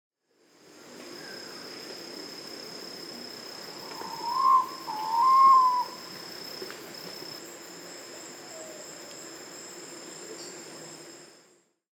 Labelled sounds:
North Moluccan Pitta (Erythropitta rufiventris)
- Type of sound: song
- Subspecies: rufiventris
- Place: Weda, Central Halmahera, North Maluku, Indonesia
- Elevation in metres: 80
- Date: 2019-09-01 10:00